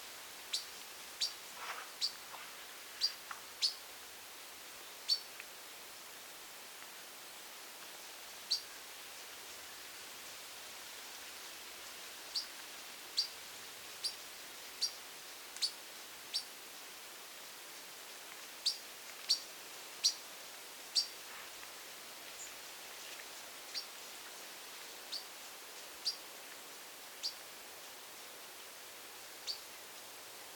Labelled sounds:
European Pied Flycatcher (Ficedula hypoleuca)
- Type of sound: call
- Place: Kalmthout, Antwerpen, Vlaanderen, Belgium
- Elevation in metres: 20
- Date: 2018-08-11 00:00